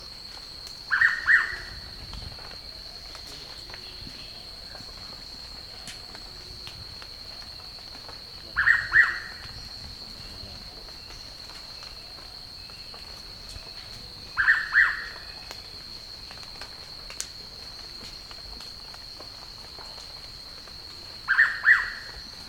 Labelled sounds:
Elegant Pitta (Pitta elegans)
- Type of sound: song
- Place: Wanggameti National Park, East Sumba, Indonesia
- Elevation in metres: 950
- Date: 2019-08-09 17:30